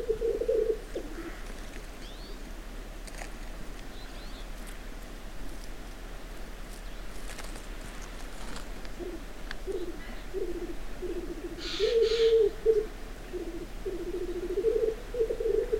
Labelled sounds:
Black Grouse (Lyrurus tetrix)